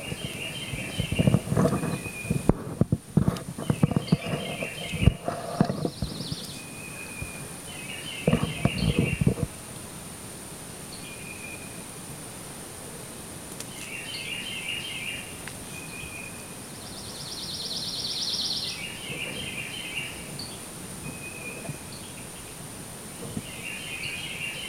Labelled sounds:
Pine Warbler (Setophaga pinus)
- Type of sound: song